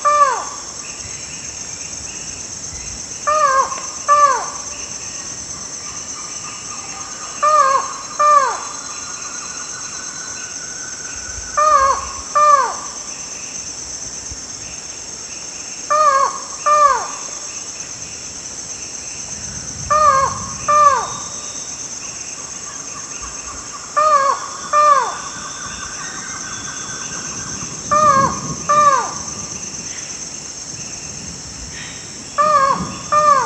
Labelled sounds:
Buckley's Forest Falcon (Micrastur buckleyi)
- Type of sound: song